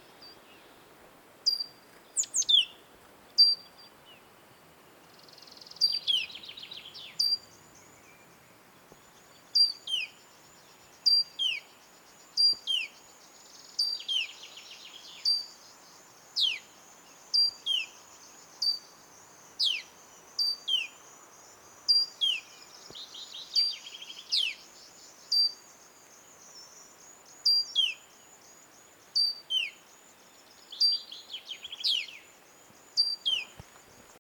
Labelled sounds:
Coal Tit (Periparus ater)
- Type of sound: call